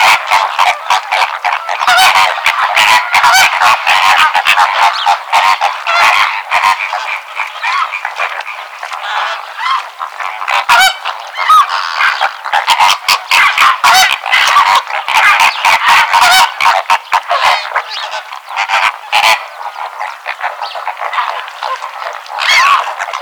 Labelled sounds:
Greater Flamingo (Phoenicopterus roseus)